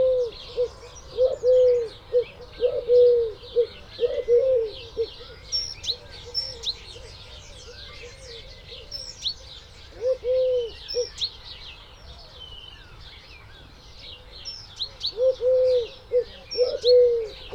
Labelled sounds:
Eurasian Collared Dove (Streptopelia decaocto)